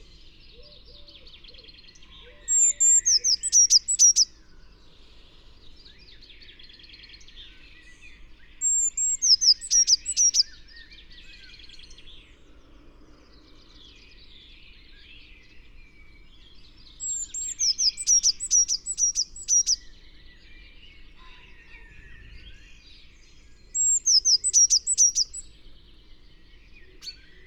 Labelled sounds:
Eurasian Blue Tit (Cyanistes caeruleus)
- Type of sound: call